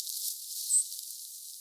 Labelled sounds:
White-throated Sparrow (Zonotrichia albicollis)
- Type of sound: flight call
- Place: Ernest L. Oros Park (near Woodbridge Township), Middlesex County, New Jersey, United States
- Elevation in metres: 0
- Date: 2022-01-22 08:00